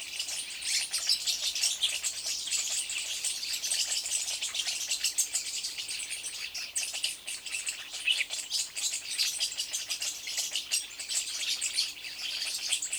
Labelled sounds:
Rosy Starling (Pastor roseus)